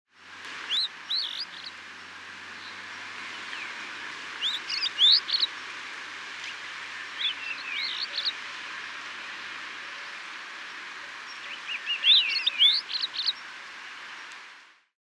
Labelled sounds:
Streaked Rosefinch (Carpodacus rubicilloides)
- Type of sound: song
- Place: Monastery south of Lhasa, China
- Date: 2019-07-24 12:00